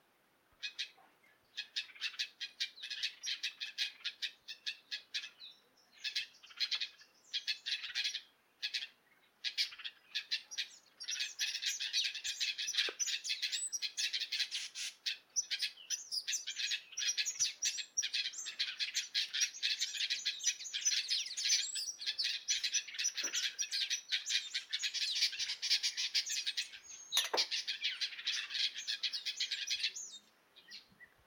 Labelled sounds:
Golden Palm Weaver (Ploceus bojeri)
- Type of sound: song
- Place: Galdessa Camp, Tsavo, Taita-Taveta County, Kenya
- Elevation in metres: 340
- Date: 2015-10-23 14:00